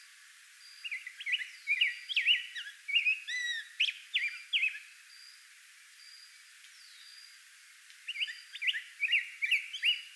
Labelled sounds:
Golden Grosbeak (Pheucticus chrysogaster)
- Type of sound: song
- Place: Rumi Wilco, Vilcabamba, Loja, Ecuador
- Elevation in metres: 1500
- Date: 2015-01-06 09:30